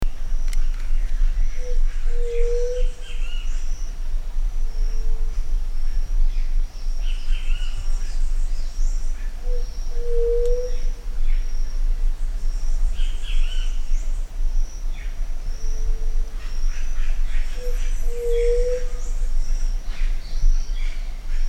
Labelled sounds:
White-tipped Dove (Leptotila verreauxi)
- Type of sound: song
- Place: Reserva Ecológica dos Petroleiros, Tinguá, Nova Iguaçu, RJ, Brazil
- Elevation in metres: 100
- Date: 2020-09-07 10:00
- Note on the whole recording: Spontaneous song